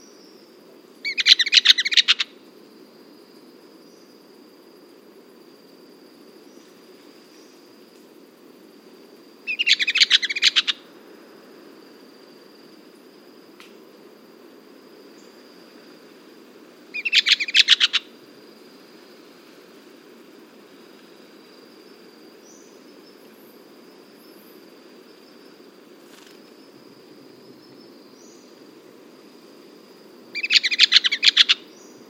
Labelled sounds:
Wied's Tyrant-Manakin (Neopelma aurifrons)
- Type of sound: call
- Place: Poções, Bahia, Brazil
- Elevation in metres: 1000
- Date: 2017-03-18 07:30